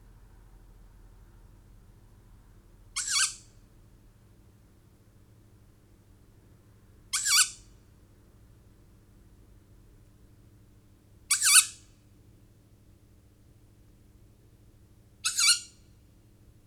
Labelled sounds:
Tawny Owl (Strix aluco)
- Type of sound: begging call